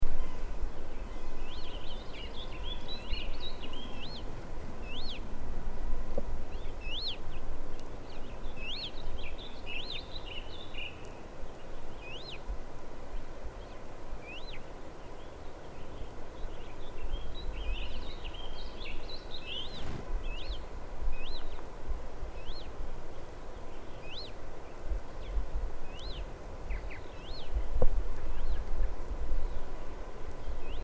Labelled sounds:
Cassin's Finch (Haemorhous cassinii)
- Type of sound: call
- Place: Park Creek Rd, Grand Mesa National Forest (near Vega Res), Mesa County, Colorado, United States
- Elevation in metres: 2700
- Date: 2013-06-21 20:07